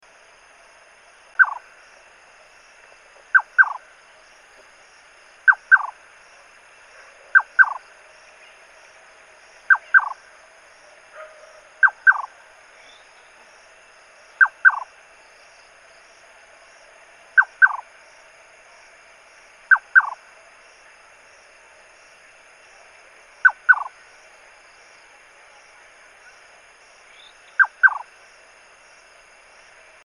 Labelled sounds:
Philippine Nightjar (Caprimulgus manillensis)
- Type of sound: song
- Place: Rajah Sikatuna NP, Bohol, Philippines
- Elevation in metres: 380
- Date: 2001-02-05 20:05